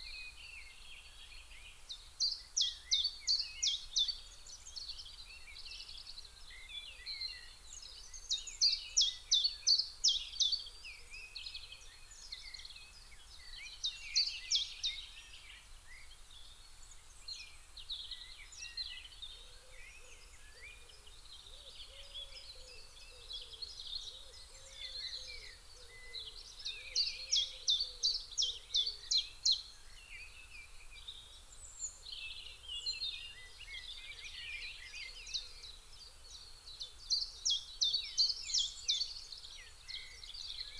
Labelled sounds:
Common Chiffchaff (Phylloscopus collybita)
- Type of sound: song